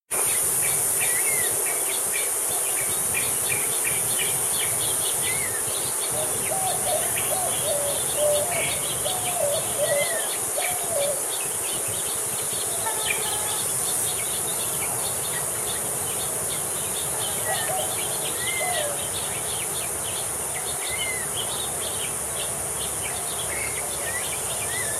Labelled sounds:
Black-headed Grosbeak (Pheucticus melanocephalus)
- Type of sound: begging call
- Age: juvenile
- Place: Ahakhav Tribal Preserve, Parker, La Paz County, Arizona, United States
- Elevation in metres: 110
- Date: 2015-07-06 09:30
- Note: Immature bird giving begging call. Possibly an early molt-migrant rather than a locally-fledged bird. Associating with adult male. Amplification, low and high pass filters used in Audacity